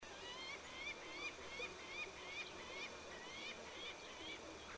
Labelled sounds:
Lanner Falcon (Falco biarmicus)
- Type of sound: call
- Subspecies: feldeggii
- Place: Eastern Sicily, Italy
- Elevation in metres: 400
- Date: 2003-02-15 08:30
- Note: female calls